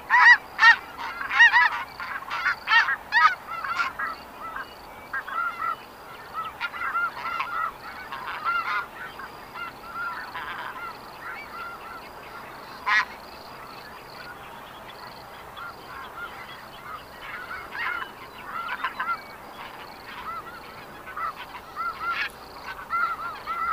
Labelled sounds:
Snow Goose (Anser caerulescens)
- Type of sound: call